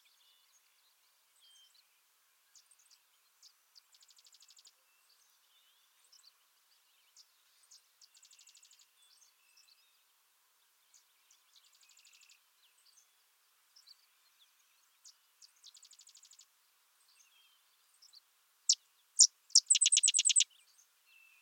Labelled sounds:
Sedge Wren (Cistothorus stellaris)